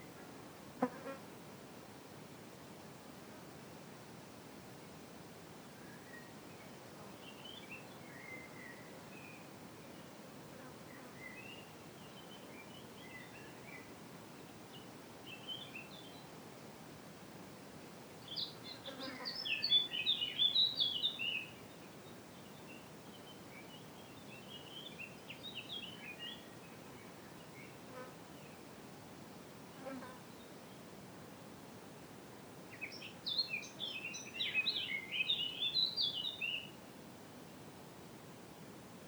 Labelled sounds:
Eurasian Blackcap (Sylvia atricapilla)